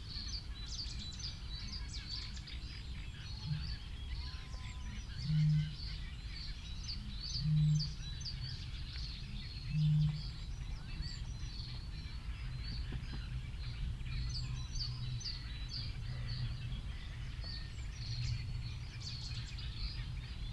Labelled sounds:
Eurasian Bittern (Botaurus stellaris)
- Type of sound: song